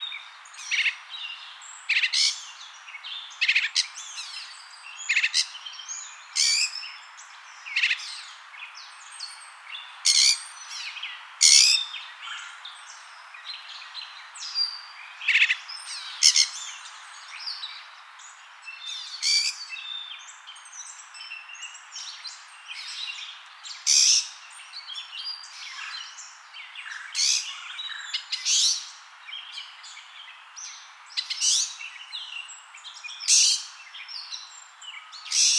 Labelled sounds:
Common Starling (Sturnus vulgaris)
- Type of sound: song
- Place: North Bergen, Hudson County, New Jersey, United States
- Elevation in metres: 60
- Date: 2016-05-25 08:00